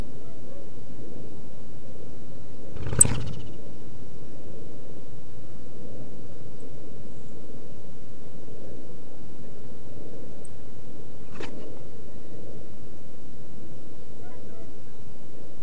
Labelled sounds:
Song Thrush (Turdus philomelos)
- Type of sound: nocturnal flight call
- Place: Tacumshane, Wexford, County Wexford, Ireland
- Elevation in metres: 0
- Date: 2021-12-18 00:00